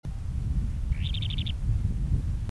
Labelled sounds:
Kentish Plover (Charadrius alexandrinus)
- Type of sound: call
- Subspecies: alexandrinus
- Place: Kyzylkol Lake, Kazakhstan
- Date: 2009-05-04 21:00